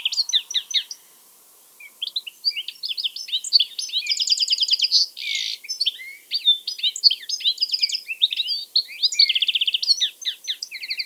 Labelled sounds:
European Goldfinch (Carduelis carduelis)
- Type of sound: song